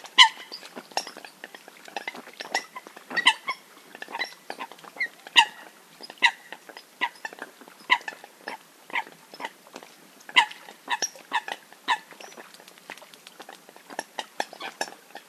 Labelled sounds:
Eurasian Coot (Fulica atra)
- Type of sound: call